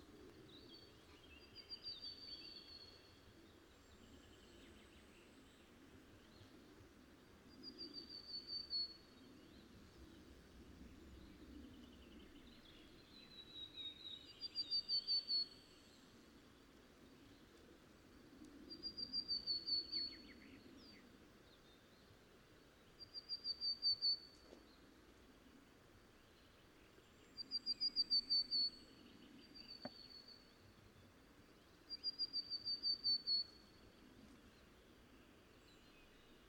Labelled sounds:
Willow Tit (Poecile montanus)
- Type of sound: song